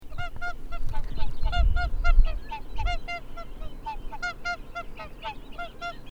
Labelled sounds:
Whooper Swan (Cygnus cygnus)
- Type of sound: flight call
- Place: Walls, Shetland Islands, Scotland, United Kingdom
- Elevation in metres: 40
- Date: 2022-06-09 06:30